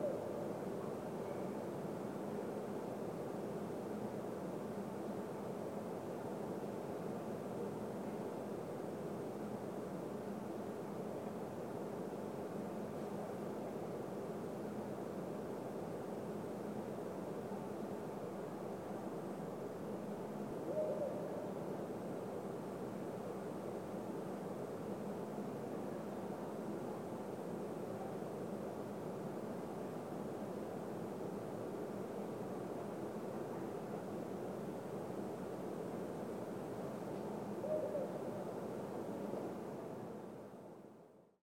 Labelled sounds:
Himalayan Owl (Strix nivicolum)
- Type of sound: song